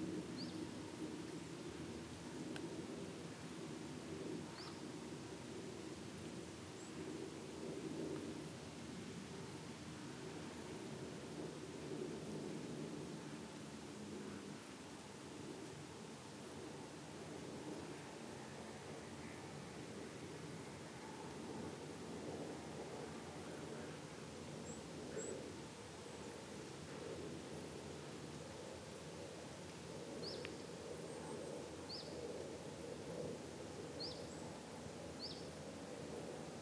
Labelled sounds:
Common Chiffchaff (Phylloscopus collybita)
- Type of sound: call